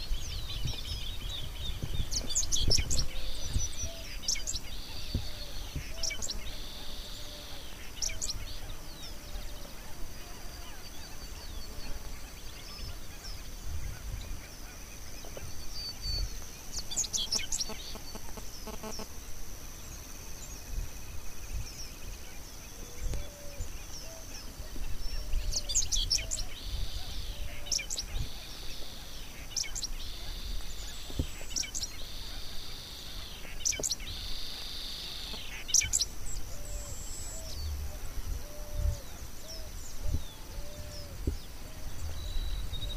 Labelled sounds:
Correndera Pipit (Anthus correndera)